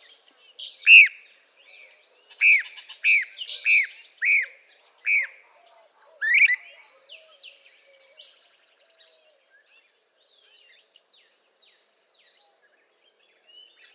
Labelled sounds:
Brown-crested Flycatcher (Myiarchus tyrannulus)
- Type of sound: call